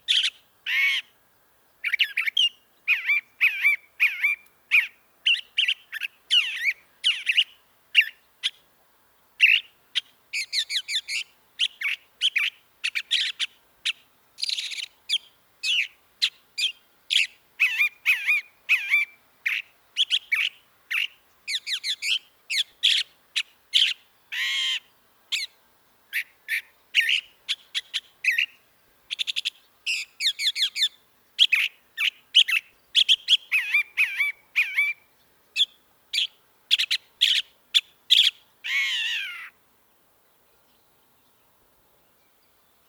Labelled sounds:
California Thrasher (Toxostoma redivivum)
- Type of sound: song